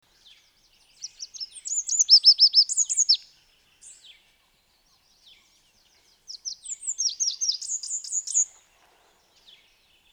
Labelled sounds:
Red Warbler (Cardellina rubra)
- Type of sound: song
- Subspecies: rubra
- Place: Cerro San Felipe, Oaxaca, Mexico
- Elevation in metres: 2900
- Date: 2015-03-17 06:20
- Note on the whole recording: natural vocalization; song just after dawn from a bird moving low through roadside bushes in tall pine woodland